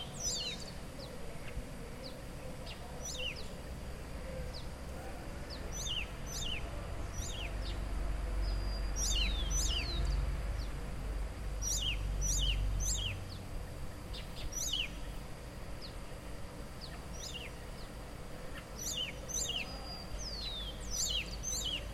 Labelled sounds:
Great Thrush (Turdus fuscater)